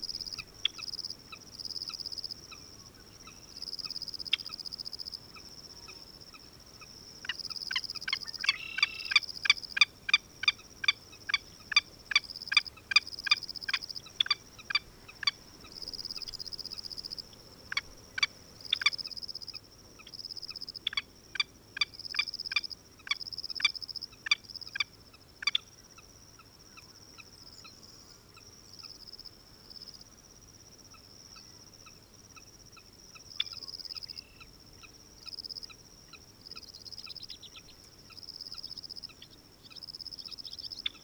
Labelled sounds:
Willet (Tringa semipalmata)